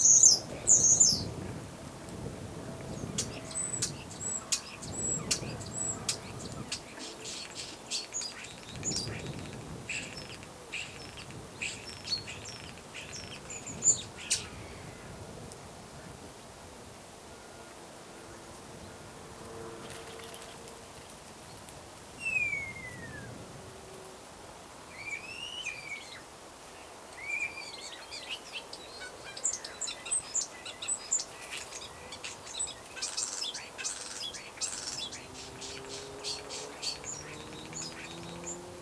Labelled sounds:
Common Starling (Sturnus vulgaris)